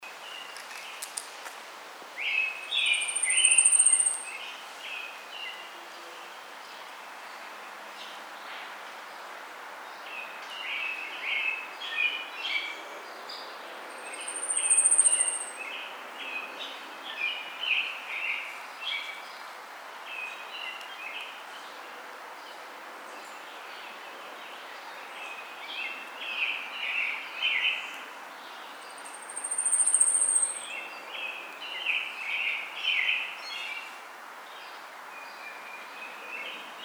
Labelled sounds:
Blackpoll Warbler (Setophaga striata)
- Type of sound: song
- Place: Rockaway, Morris Co., NJ, United States
- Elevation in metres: 200
- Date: 2012-05-12 08:10